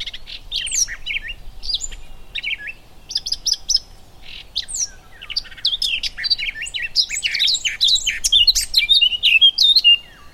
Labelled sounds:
Eurasian Blackcap (Sylvia atricapilla)
- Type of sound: song